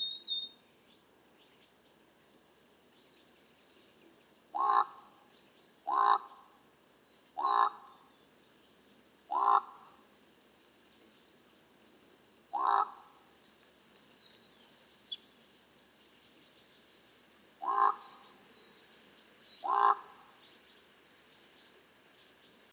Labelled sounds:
Northern Raven (Corvus corax)
- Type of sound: call